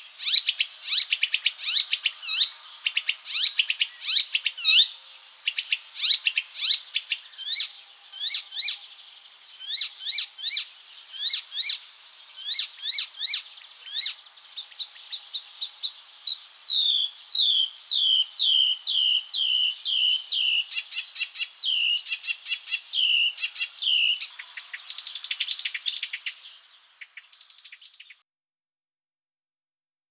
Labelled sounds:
Icterine Warbler (Hippolais icterina)